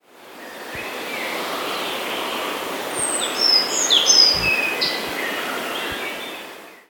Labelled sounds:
Collared Flycatcher (Ficedula albicollis)
- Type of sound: song
- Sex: male
- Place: Białowieża Forest, Poland
- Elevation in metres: 1
- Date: 2022-05-29 12:00